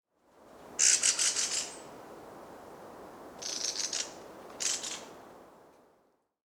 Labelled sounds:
Mistle Thrush (Turdus viscivorus)
- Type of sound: call
- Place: Bagnères-de-Luchon, Haute-Garonne, Occitanie, France
- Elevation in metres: 1300
- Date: 2022-12-18 09:00
- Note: High-pass filtered. r05 + em272 stereo module